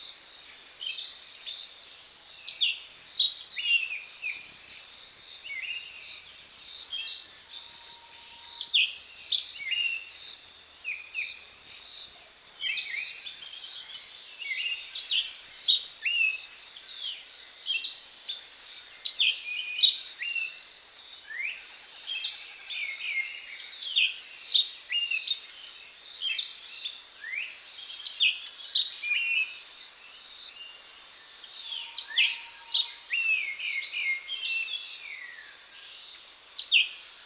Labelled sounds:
Orange-billed Nightingale-Thrush (Catharus aurantiirostris)
- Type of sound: Song